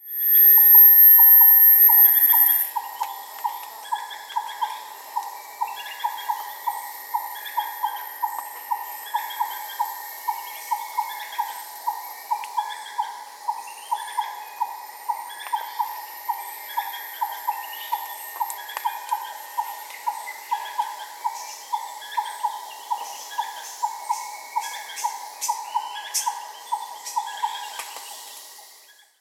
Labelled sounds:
Red-throated Barbet (Psilopogon mystacophanos)
- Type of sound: song
- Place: Sri Phang Nga National Park, Khura Buri, Chang Wat Phang-nga, Thailand
- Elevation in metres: 70
- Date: 2016-04-14 07:30